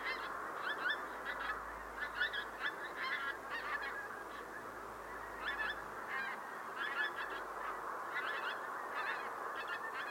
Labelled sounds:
Pink-footed Goose (Anser brachyrhynchus)
- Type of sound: nocturnal flight call